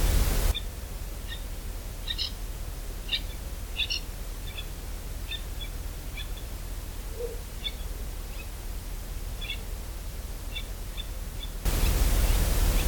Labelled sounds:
Little Tern (Sternula albifrons)
- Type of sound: nocturnal flight call
- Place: Ireland (near Dundalk), Louth, County Louth, Ireland
- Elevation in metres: 10
- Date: 2021-07-01 00:00